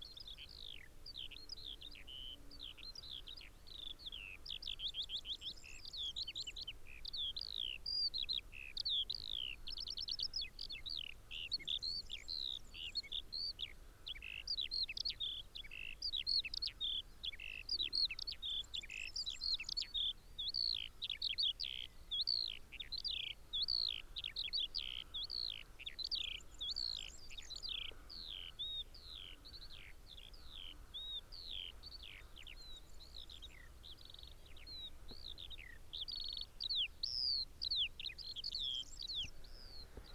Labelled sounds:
Eurasian Skylark (Alauda arvensis)
- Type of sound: song